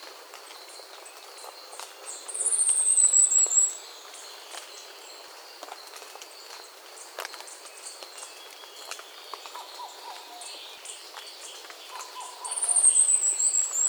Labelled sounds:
Wedge-tailed Jery (Hartertula flavoviridis)
- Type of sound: song